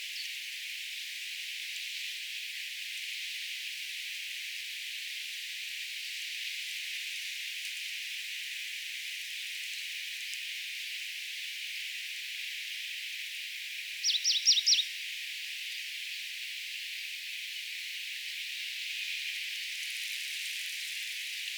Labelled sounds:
Dusky Warbler (Phylloscopus fuscatus)
- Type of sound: song